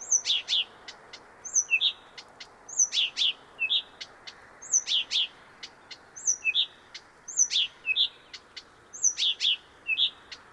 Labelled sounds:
Blyth's Reed Warbler (Acrocephalus dumetorum)